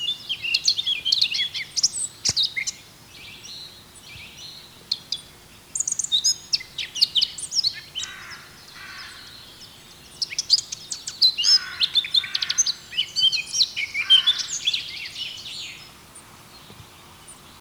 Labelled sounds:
Eurasian Blackcap (Sylvia atricapilla)
- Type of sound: song